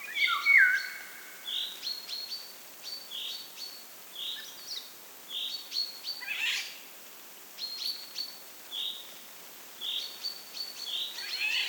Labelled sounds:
Eurasian Golden Oriole (Oriolus oriolus)